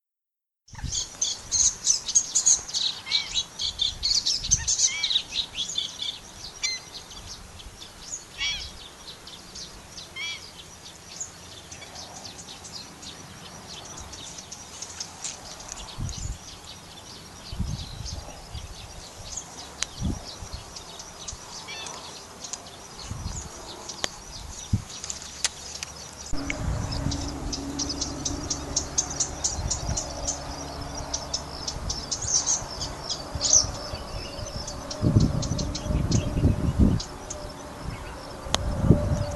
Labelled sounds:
Eastern Olivaceous Warbler (Iduna pallida)
- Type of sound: call, song
- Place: Tamar, Southern District, Israel
- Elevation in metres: -380
- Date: 2013-04-02 17:30
- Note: Yellow Wagtail in the background towards the end is feldegg